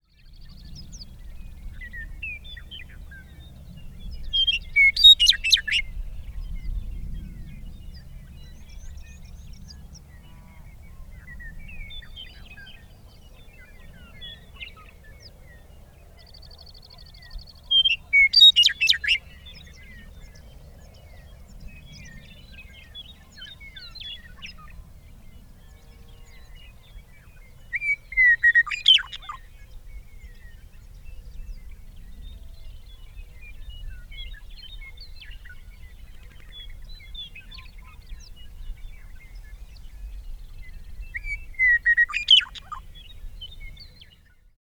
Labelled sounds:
Western Meadowlark (Sturnella neglecta)
- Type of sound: song
- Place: Pipit Hill, Yuma County, Colorado, United States
- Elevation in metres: 1100
- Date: 2017-04-14 6:45
- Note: Singing from a mullin stalk at about 20 feet away